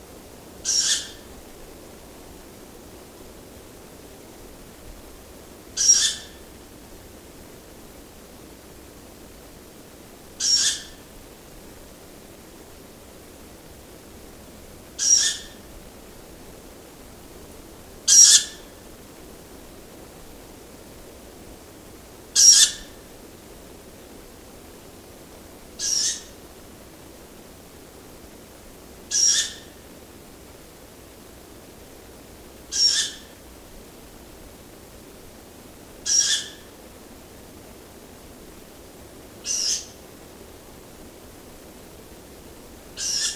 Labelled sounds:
Tawny Owl (Strix aluco)
- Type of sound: begging call